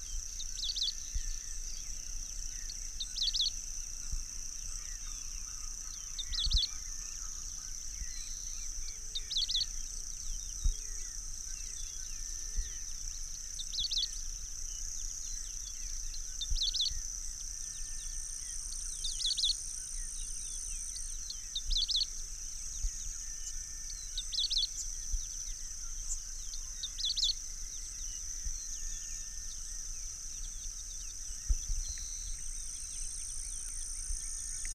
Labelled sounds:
Wedge-tailed Grass Finch (Emberizoides herbicola)
- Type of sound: song